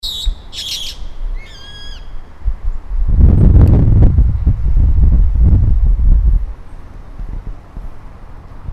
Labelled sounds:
Senegal Parrot (Poicephalus senegalus)
- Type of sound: call, song
- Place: Groningen, Groningen, Groningen, Netherlands
- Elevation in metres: 0
- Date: 2015-12-10 15:00